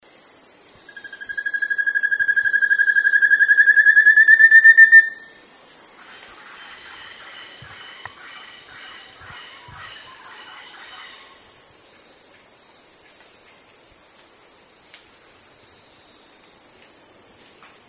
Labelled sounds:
Black-headed Antthrush (Formicarius nigricapillus)
- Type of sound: song
- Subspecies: destructus
- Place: Sendero El Valle - Utria (first part), Colombia
- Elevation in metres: 30
- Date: 2014-03-06